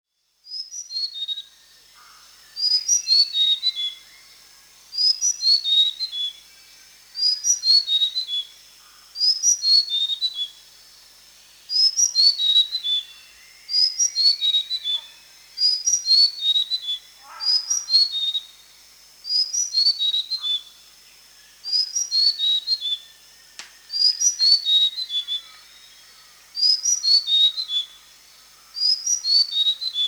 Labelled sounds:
Grey-chested Jungle Flycatcher (Cyornis umbratilis)
- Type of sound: song
- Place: Danum Valley, Sabah, Borneo, Malaysia
- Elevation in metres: 240